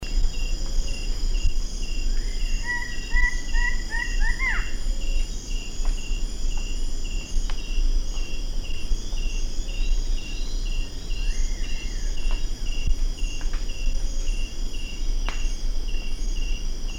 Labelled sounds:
Mouse-colored Antshrike (Thamnophilus murinus)
- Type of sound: song
- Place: São Gabriel da Cachoeira, Amazonas, Brazil
- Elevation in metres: 70
- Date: 1998-12-17 08:30
- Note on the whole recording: Right bank of rio Negro - terra firme forest